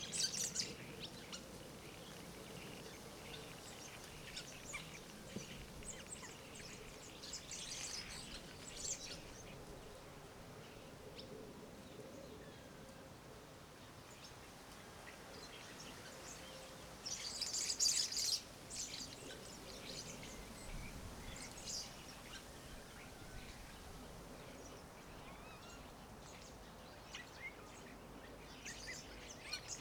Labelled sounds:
Common Starling (Sturnus vulgaris)
- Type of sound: call